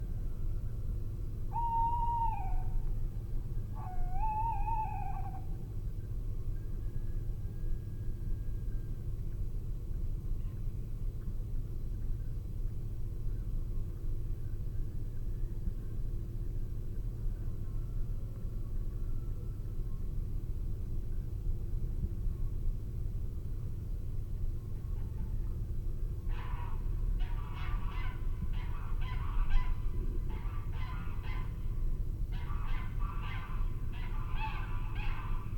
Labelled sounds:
Tawny Owl (Strix aluco)
- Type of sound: call
- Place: Ryedale District (near Helperthorpe), North Yorkshire, England, United Kingdom
- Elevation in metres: 80
- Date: 2009-02-14
- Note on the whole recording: Tawny owl territorial calls ... not filtered ... parabolic ... recorded early morning ... background noise ... plus the local geese